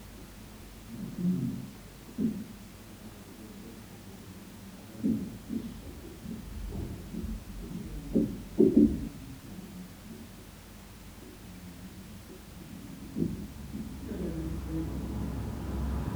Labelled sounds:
Ctenodecticus ramburi
- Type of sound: calling song